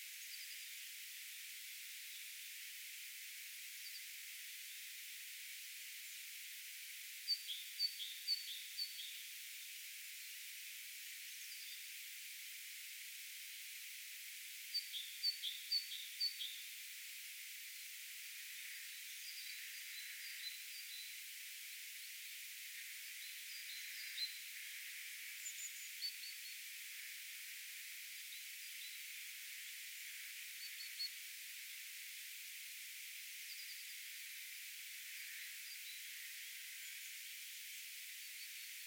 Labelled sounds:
Great Tit (Parus major)